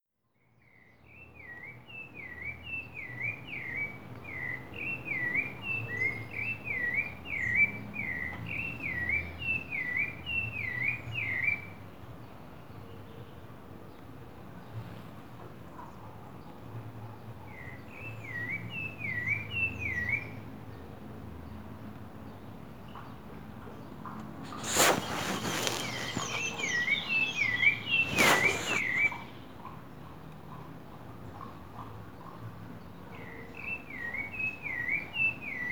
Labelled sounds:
Rufous-bellied Thrush (Turdus rufiventris)
- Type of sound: song
- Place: Posadas, Capital, Misiónes, Argentina
- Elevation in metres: 130
- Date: 2017-10-14 17:00